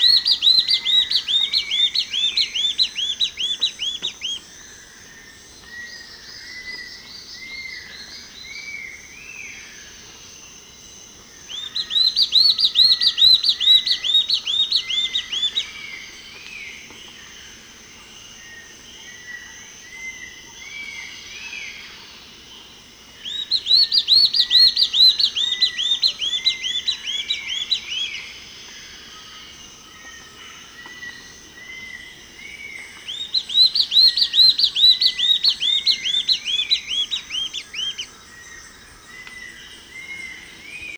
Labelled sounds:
Spot-backed Antbird (Hylophylax naevius)
- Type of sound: song